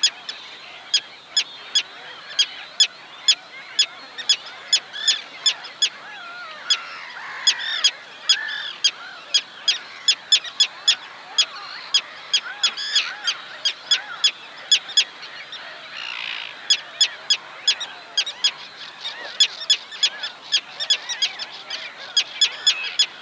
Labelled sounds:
Common Tern (Sterna hirundo)